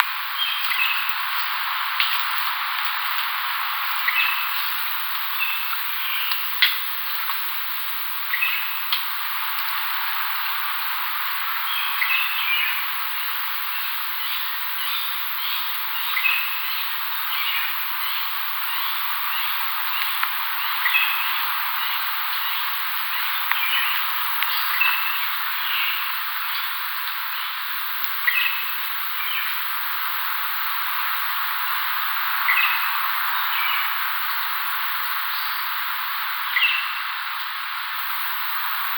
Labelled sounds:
Andaman Woodpecker (Dryocopus hodgei)
- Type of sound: call
- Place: Ranger's_Building_Saddle_Peak_NP_North_Andaman_Island_India, India
- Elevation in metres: 3
- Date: 2022-03-16 16:16